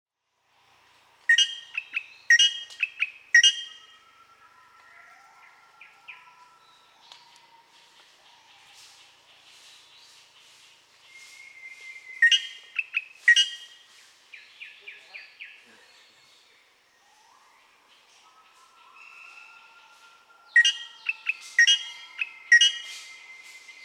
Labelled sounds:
Greater Racket-tailed Drongo (Dicrurus paradiseus)
- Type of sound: song
- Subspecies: rangoonensis
- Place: Tambon Hin Tung, Amphoe Mueang Nakhon Nayok, Chang Wat Nakhon Nayok, Thailand
- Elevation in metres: 750
- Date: 2016-02-12 07:00